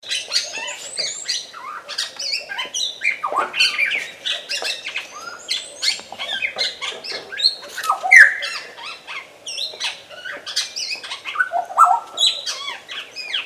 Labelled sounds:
Black-headed Oriole (Oriolus larvatus)
- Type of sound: song
- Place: Hoedspruit, South Africa
- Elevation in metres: 550
- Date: 2019-03-21 11:00
- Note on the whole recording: Wondering about the scratchy call made by second bird in canopy of same tree. Possibly young bird learning song?